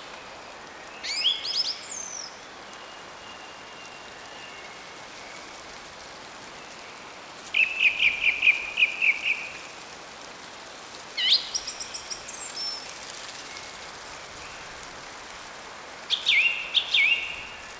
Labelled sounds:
Song Thrush (Turdus philomelos)
- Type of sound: song